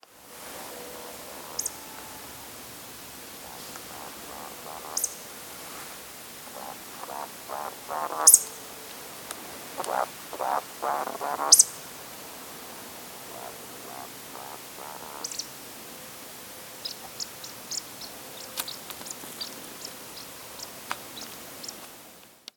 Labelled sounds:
Eurasian Woodcock (Scolopax rusticola)
- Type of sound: flight call, song
- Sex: male
- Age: adult
- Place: Ireland (near Knockrobin), Kilkenny, County Kilkenny, Ireland
- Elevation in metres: 240
- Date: 2020-06-15 21:30
- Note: Roding male; in flight directly overhead Recorded on Tascam DR05 (internal mic)